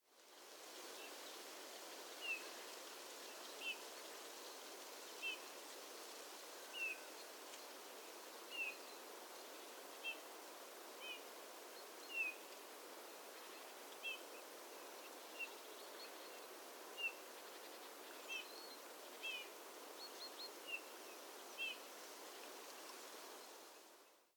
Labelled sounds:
Eurasian Bullfinch (Pyrrhula pyrrhula)
- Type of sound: flight call
- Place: Hällögern; Västerbotten, Sweden
- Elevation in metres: 015
- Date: 2019-10-06 06:30